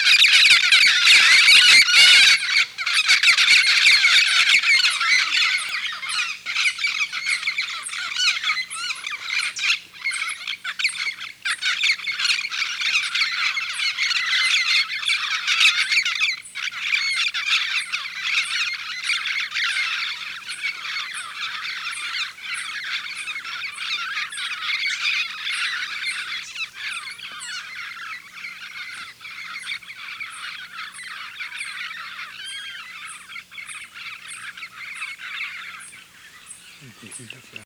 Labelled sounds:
Scaly-naped Amazon (Amazona mercenarius)
- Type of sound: flight call